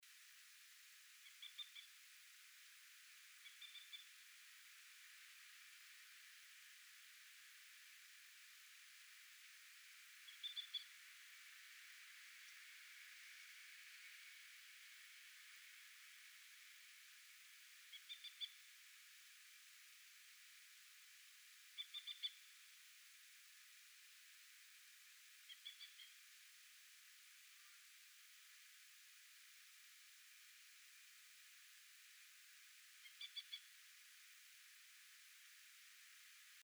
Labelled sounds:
Common Moorhen (Gallinula chloropus)
- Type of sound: call, flight call
- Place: Mortel, Mook en Middelaar, Limburg, Netherlands
- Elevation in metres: 20
- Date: 2019-03-01 21:52